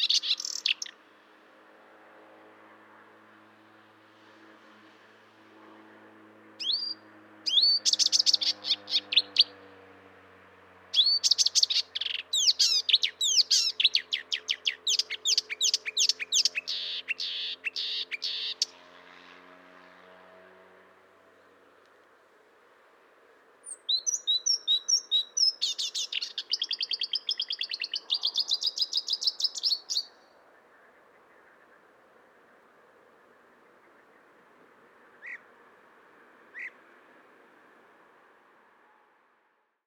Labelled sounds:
Marsh Warbler (Acrocephalus palustris)
- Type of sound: song